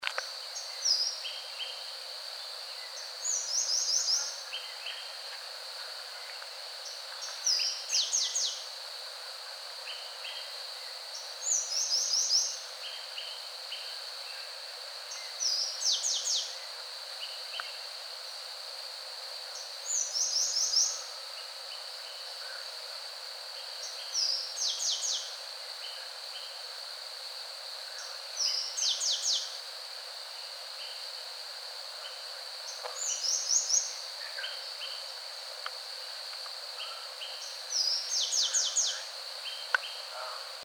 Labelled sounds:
Rufous-capped Brushfinch (Atlapetes pileatus)
- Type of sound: song
- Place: Mexico Tamaulipas, Rancho del Cielo, Mexico
- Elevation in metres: 1100
- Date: 1991-08-09